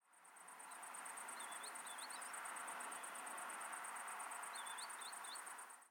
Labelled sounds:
Green Sandpiper (Tringa ochropus)
- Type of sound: nocturnal flight call
- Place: Gmina Pabianice (near Pabianice), Powiat pabianicki, Łódzkie, Poland
- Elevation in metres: 190
- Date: 2022-07-24 22:34